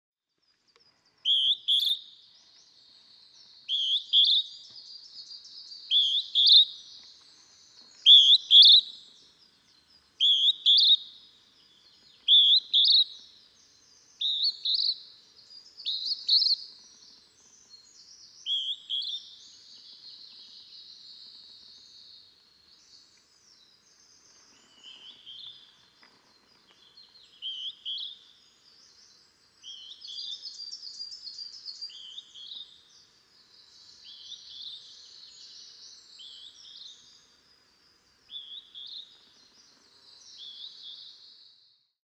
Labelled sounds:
Rufous Hawk-Cuckoo (Hierococcyx hyperythrus)
- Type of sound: song
- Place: Mount Fuji east side, Japan
- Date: 2015-05-20 9:00